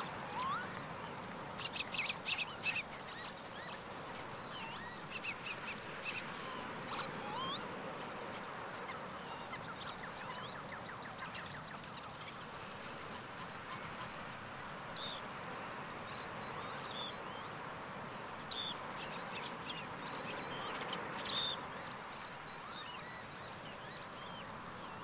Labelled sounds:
Northern Lapwing (Vanellus vanellus)
- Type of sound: nocturnal flight call